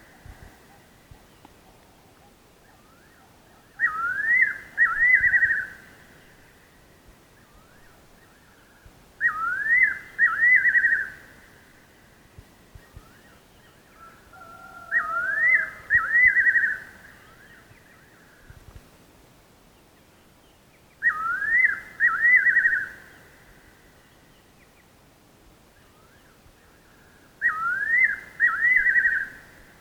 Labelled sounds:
Fiery-necked Nightjar (Caprimulgus pectoralis)
- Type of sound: song